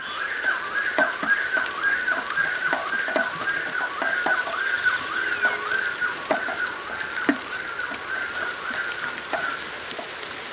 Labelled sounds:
Rufous-breasted Wood Quail (Odontophorus speciosus)
- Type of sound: song
- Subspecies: speciosus
- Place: Plataforma, San Martin, Peru
- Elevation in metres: 1600
- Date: 2022-11-10 06:00